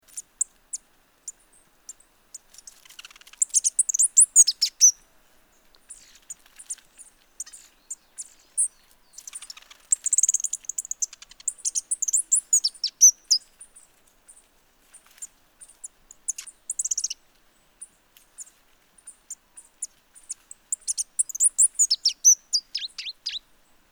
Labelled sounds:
White-browed Hemispingus (Kleinothraupis auricularis)
- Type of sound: song
- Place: Apalla-Andamarca Road, Junin, Peru
- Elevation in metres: 2800
- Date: 2011-09-30 10:00
- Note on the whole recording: song from a pair of birds in response to playback